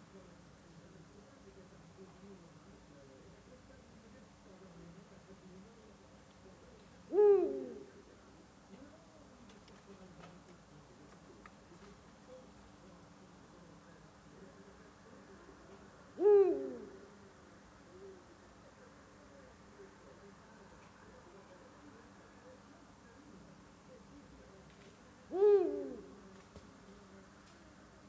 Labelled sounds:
Eurasian Eagle-Owl (Bubo bubo)
- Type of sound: song